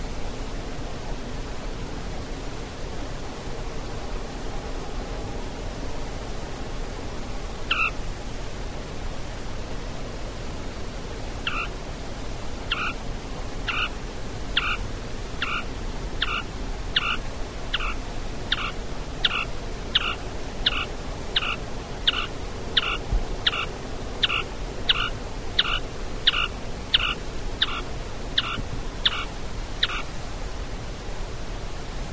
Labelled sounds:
Puna Tapaculo (Scytalopus simonsi)
- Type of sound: call, song
- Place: Río Milluni high camp, near Titi Amaya; Inquisivi, La Paz, Bolivia
- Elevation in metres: 3650
- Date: 1993-11-23 16:00